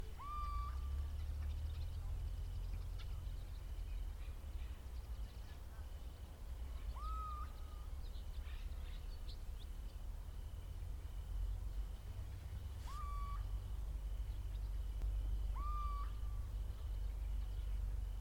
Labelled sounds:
Little Owl (Athene noctua)
- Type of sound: call
- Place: Tarragonès (near Cambrils), Tarragona, Catalunya, Spain
- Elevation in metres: 30
- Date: 2020-06-24 09:00